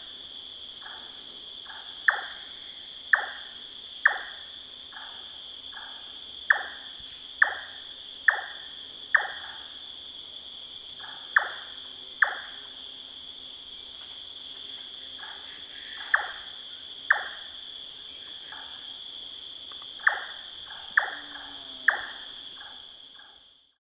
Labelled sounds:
Large-tailed Nightjar (Caprimulgus macrurus)
- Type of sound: song